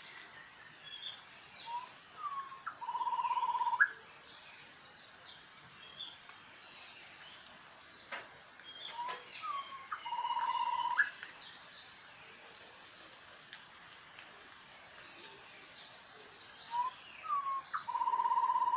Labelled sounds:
Rufous-and-white Wren (Thryophilus rufalbus)
- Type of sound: song